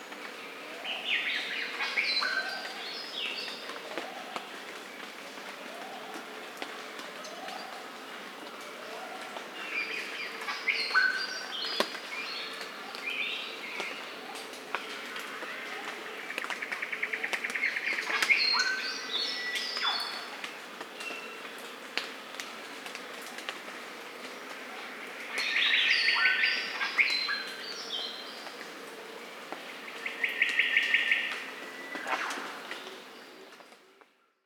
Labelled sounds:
Tooth-billed Bowerbird (Scenopoeetes dentirostris)